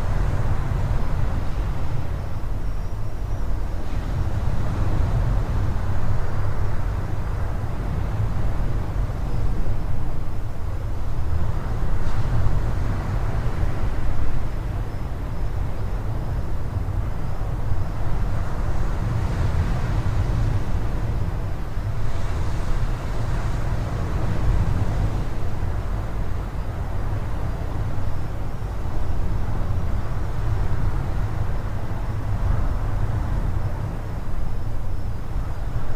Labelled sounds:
White-rumped Swift (Apus caffer)